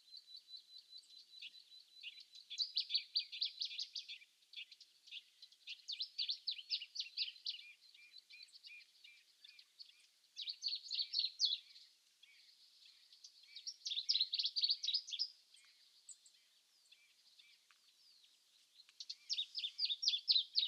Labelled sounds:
Dusky Warbler (Phylloscopus fuscatus)
- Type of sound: song